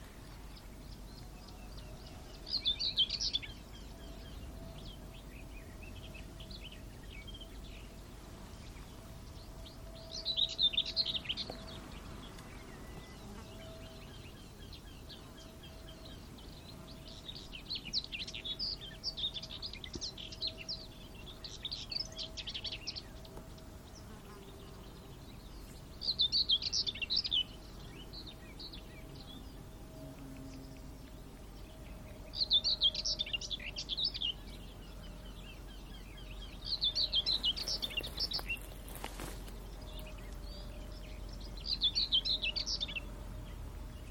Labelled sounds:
Common Whitethroat (Curruca communis)
- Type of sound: song
- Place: Salzlandkreis (near Hecklingen), Sachsen-Anhalt, Germany
- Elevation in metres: 130
- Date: 2021-05-21 14:20
- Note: Tascam DR-05X – recording not modified. Recorded in bushes